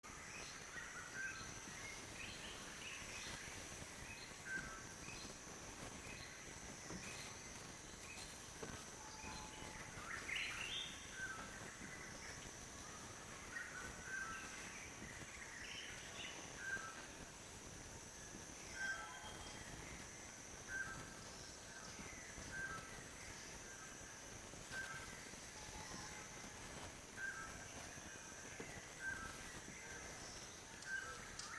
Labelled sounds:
Willcocks's Honeyguide (Indicator willcocksi)
- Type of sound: call
- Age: adult
- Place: Quitende, Quitexe, Uíge Province, Angola
- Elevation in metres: 650
- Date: 2019-10-01 11:30